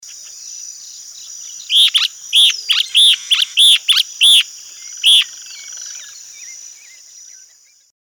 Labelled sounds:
Yellow-bellied Elaenia (Elaenia flavogaster)
- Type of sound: song
- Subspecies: flavogaster
- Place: Reserva Ecológica de Guapiaçu, RJ, Brazil
- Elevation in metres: 120
- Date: 2006-11-02 16:52
- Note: end of XC81168